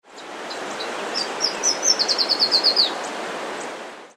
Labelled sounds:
Black-crested Warbler (Myiothlypis nigrocristata)
- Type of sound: song
- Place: Puracé, Cauca, Colombia
- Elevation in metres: 2300
- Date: 2018-12-19 06:30